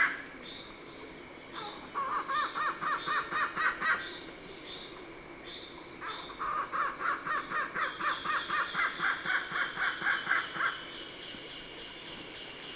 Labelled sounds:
Invisible Rail (Habroptila wallacii)
- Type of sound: song